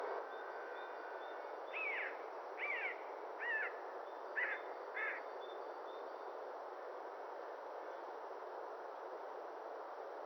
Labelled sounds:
Eurasian Jay (Garrulus glandarius)
- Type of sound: call
- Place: Augsburg, Siebenbrunn-Süd north, Germany
- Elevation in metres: 500
- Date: 2016-09-13 07:00
- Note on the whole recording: "buzzard call" -- in mixed forest - sound was trapped